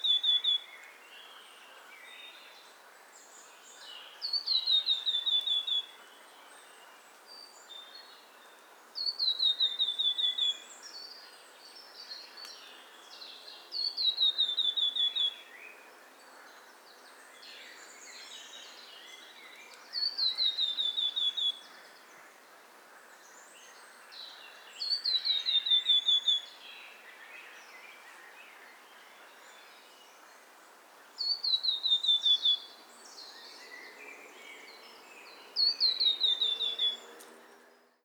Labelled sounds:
Willow Tit (Poecile montanus)